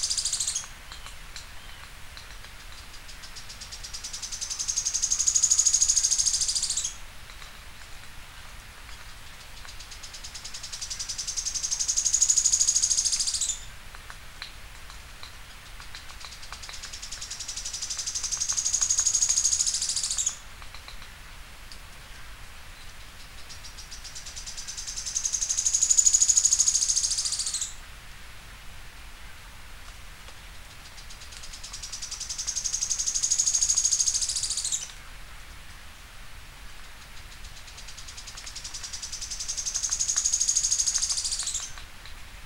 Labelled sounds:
Sharp-tailed Streamcreeper (Lochmias nematura)